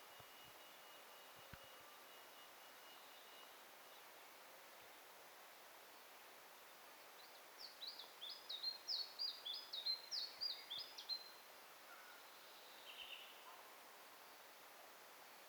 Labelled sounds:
Common Chiffchaff (Phylloscopus collybita)
- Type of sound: song